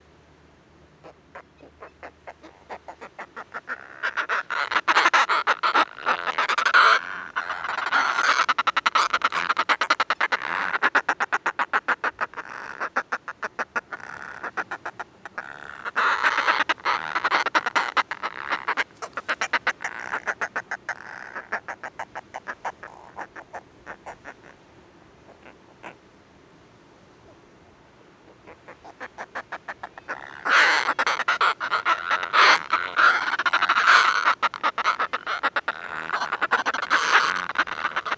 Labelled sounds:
Northern Fulmar (Fulmarus glacialis)
- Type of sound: call
- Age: adult
- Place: Great Britain, Northumberland, England, United Kingdom
- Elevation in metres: 0
- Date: 2009-06-16 16:30
- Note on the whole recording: very close; mic on edge of nest;2 birds with 1 visitor